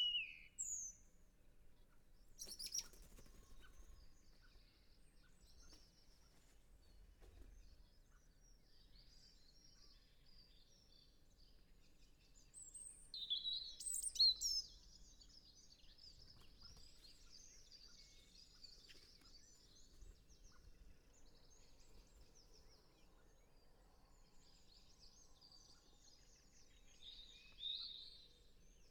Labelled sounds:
European Robin (Erithacus rubecula)
- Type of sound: song